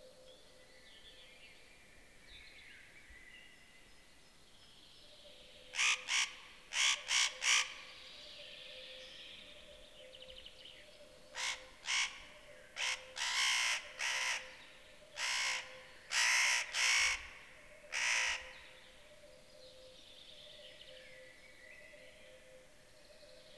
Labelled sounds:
Spotted Nutcracker (Nucifraga caryocatactes)